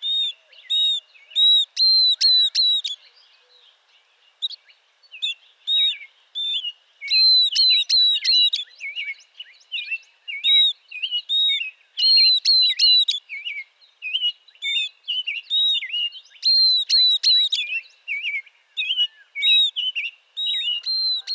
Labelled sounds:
Northern Beardless Tyrannulet (Camptostoma imberbe)
- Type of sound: dawn song